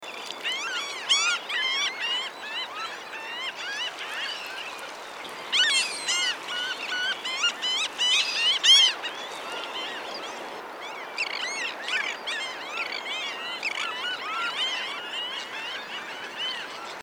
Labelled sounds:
Franklin's Gull (Leucophaeus pipixcan)
- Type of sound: call
- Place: Bahía la Ventosa, Salina Cruz, Oaxaca, Mexico
- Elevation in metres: 10
- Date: 2015-03-24 16:34